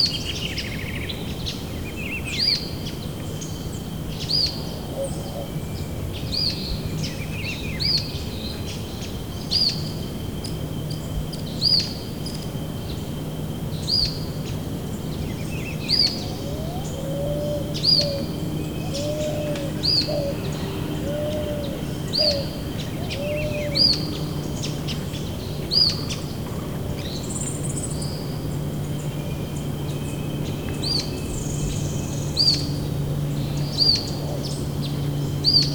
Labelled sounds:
Rough-legged Tyrannulet (Phyllomyias burmeisteri)